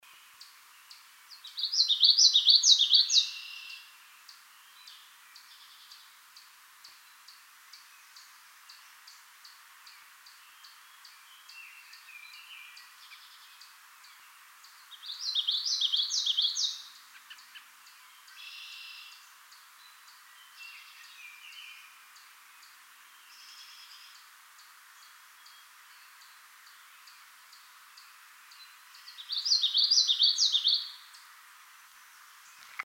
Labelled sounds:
Common Yellowthroat (Geothlypis trichas)
- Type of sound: song
- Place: Paint Creek Trail--Adams to Kern, Oakland County, Michigan, United States
- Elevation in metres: 280
- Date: 2016-06-09 08:00